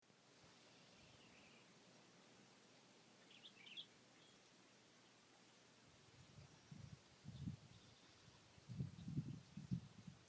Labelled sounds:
Purple Finch (Haemorhous purpureus)
- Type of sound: song
- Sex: female
- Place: Oregon (near Philomath), Benton County, Oregon, United States
- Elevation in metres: 240
- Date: 2017-05-22 18:00